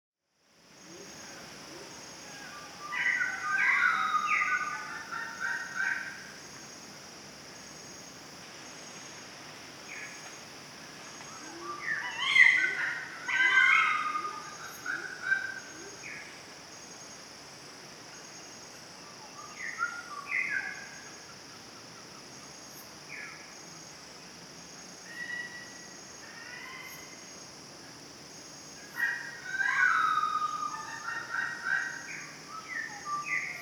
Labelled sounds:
Dusky Megapode (Megapodius freycinet)
- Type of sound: song
- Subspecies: freycinet
- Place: Kota Waisai, Kabupaten Raja Ampat, Papua Barat, Indonesia
- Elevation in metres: 30
- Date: 2019-08-27 08:00